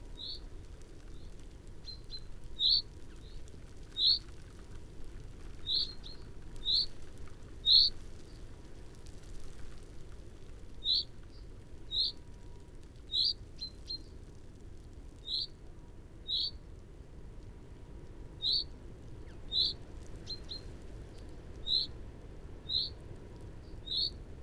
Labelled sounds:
Common Chaffinch (Fringilla coelebs)
- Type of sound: call
- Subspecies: coelebs
- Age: adult
- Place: Ryedale District (near Helperthorpe), North Yorkshire, England, United Kingdom
- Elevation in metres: 90
- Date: 2022-04-07 06:37
- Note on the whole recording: Chaffinch call ... not edited ... background noise ... raining